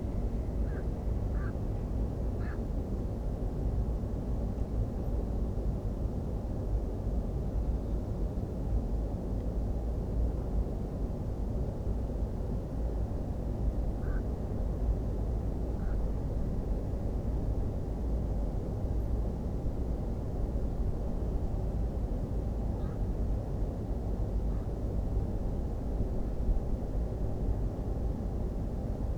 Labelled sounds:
Little Egret (Egretta garzetta)
- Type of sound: nocturnal flight call